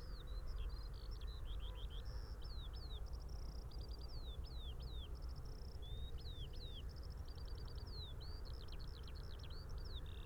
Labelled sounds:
Eurasian Skylark (Alauda arvensis)
- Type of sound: song